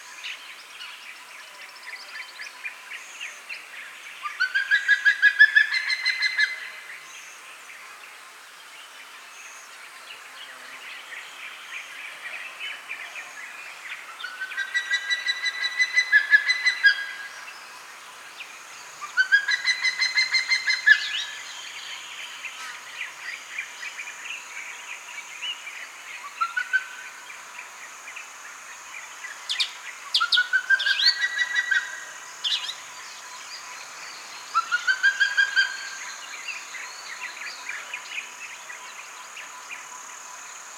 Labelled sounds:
Crowned Eagle (Stephanoaetus coronatus)
- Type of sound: call